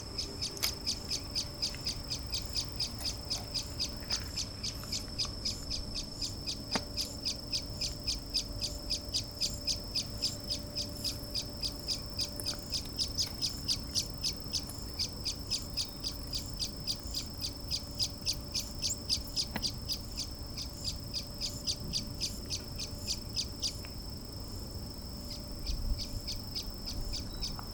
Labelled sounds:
Long-tailed Reed Finch (Donacospiza albifrons)
- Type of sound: call
- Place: Botucatu, São Paulo, Brazil
- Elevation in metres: 850
- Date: 2019-04-14 17:30